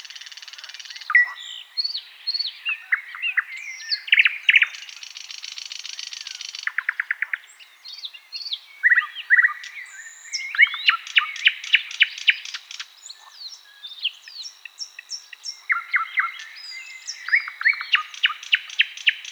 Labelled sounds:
Thrush Nightingale (Luscinia luscinia)
- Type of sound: song